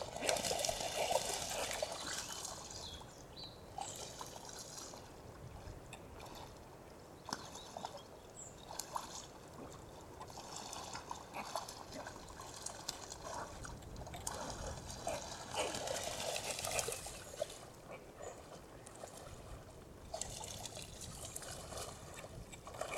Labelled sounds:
Smew (Mergellus albellus)
- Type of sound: call